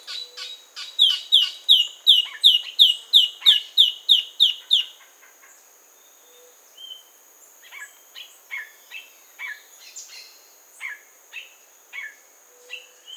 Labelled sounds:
Bare-crowned Antbird (Gymnocichla nudiceps)
- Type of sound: song
- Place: Achiote Road, Colón Province, Panama
- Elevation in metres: 30
- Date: 2019-02-19 11:00